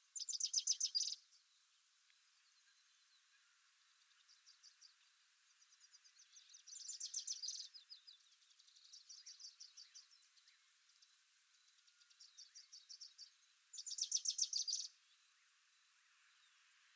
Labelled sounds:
Rufous-crowned Sparrow (Aimophila ruficeps)
- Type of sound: song